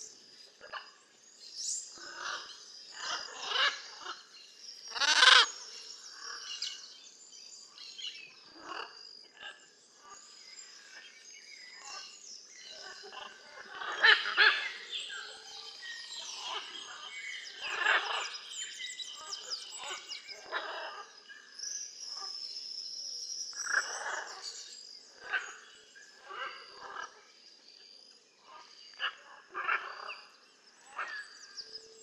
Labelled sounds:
Blue-and-yellow Macaw (Ara ararauna)
- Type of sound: call